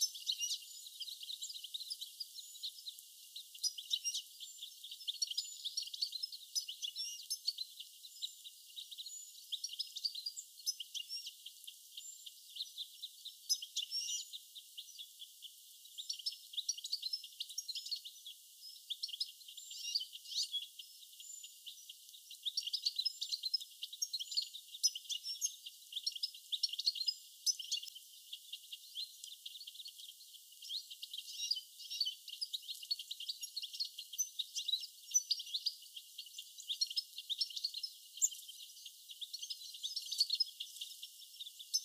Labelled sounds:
European Goldfinch (Carduelis carduelis)